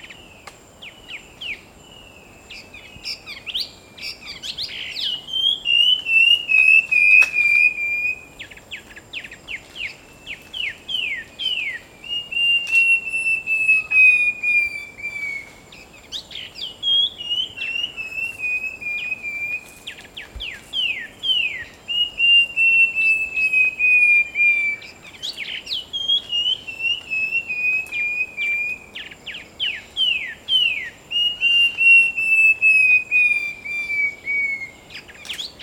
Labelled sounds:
Short-tailed Babbler (Pellorneum malaccense)